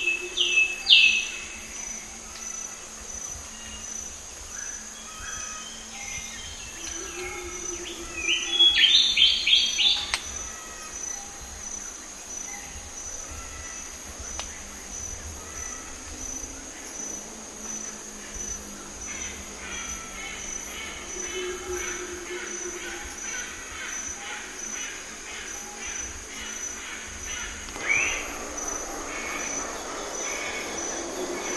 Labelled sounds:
Drab Whistler (Pachycephala griseonota)
- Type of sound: song